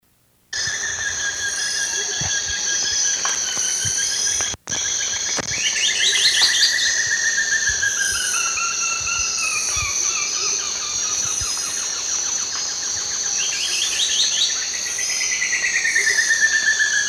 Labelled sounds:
Elegant Woodcreeper (Xiphorhynchus elegans)
- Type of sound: call, calls
- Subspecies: ornatus
- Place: Pastaza: Kapawi area, left bank Río Pastaza, Ecuador
- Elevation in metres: 210
- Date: 1996-10-24 06:30